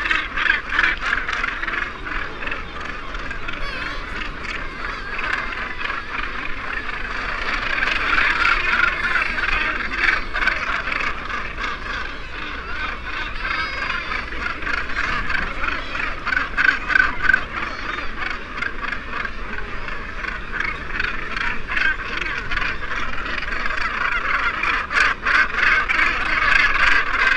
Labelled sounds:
Northern Gannet (Morus bassanus)